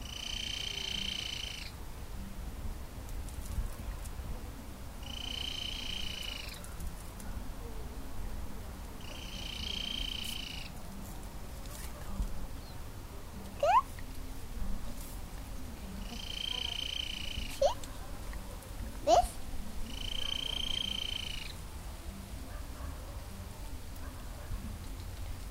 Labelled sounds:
Des Murs's Wiretail (Sylviorthorhynchus desmurii)